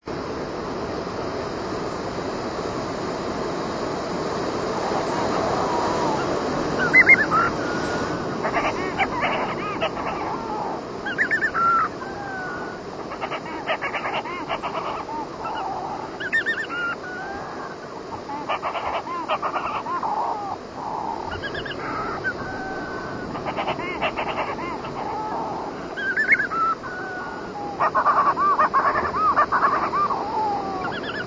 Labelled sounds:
Barolo Shearwater (Puffinus baroli)
- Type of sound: song
- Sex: female, male
- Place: Timanfaya NP, Las Palmas, Canarias, Spain
- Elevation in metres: 10
- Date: 2019-12-22 06:00
- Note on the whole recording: A couple duetting inside nesting burrow